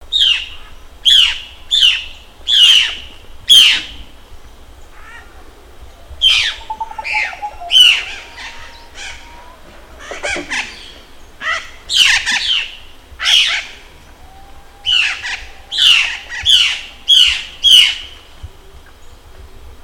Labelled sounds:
Violaceous Jay (Cyanocorax violaceus)
- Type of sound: song
- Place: Amajari, Roraima, Brazil
- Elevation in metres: 950
- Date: 2018-01-29 07:30